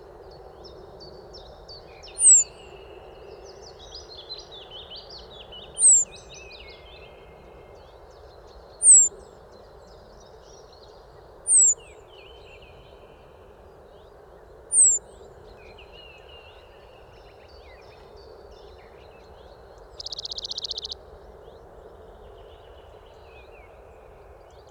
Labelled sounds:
Cirl Bunting (Emberiza cirlus)